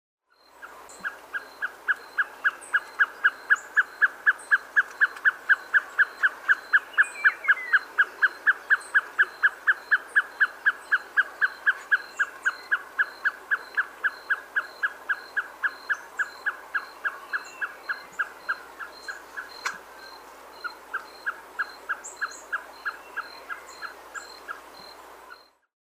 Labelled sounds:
Blackish Tapaculo (Scytalopus latrans)
- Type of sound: call
- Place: Reserva Forestal el Palmar - Casa, Corregimiento de Juntas, Ibagué, Tolima, Colombia
- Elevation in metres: 2100
- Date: 2017-06-14 11:51